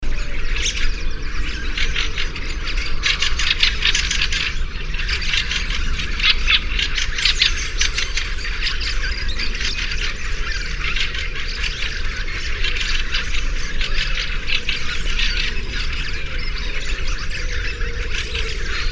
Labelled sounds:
Fieldfare (Turdus pilaris)
- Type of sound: alarm call, call, flight call
- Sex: female, male
- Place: Ryedale District (near West Lutton), North Yorkshire, England, United Kingdom
- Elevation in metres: 100
- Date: 2008-04-08 06:35
- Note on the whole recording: Fieldfare flock soundscape ... parabolic ... no filtering ... same flock as XC123365